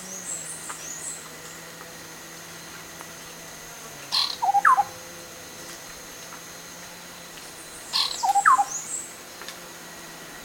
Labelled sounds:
Black-bellied Wren (Pheugopedius fasciatoventris)
- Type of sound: song